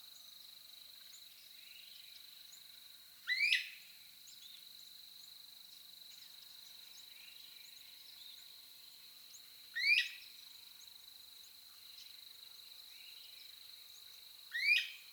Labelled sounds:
Great Crested Flycatcher (Myiarchus crinitus)
- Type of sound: call